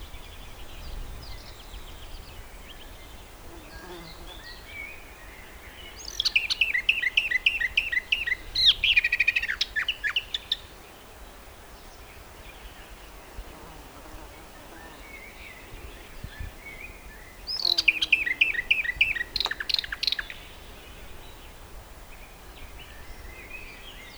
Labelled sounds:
Eastern Orphean Warbler (Curruca crassirostris)
- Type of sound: Sub-song